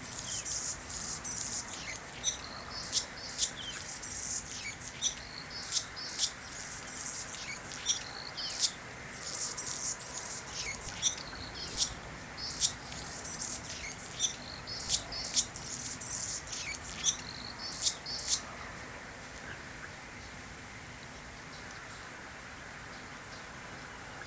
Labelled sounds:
Anna's Hummingbird (Calypte anna)
- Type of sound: song